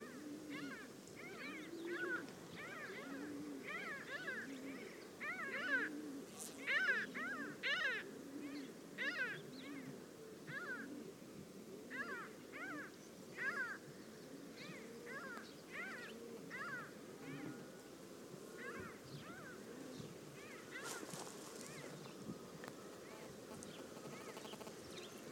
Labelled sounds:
Mediterranean Gull (Ichthyaetus melanocephalus)
- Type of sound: call, flight call
- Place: Pisa, Provincia di Pisa, Toscana, Italy
- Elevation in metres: 0
- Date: 2020-04-08 12:30
- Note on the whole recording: Calls of a migrating flock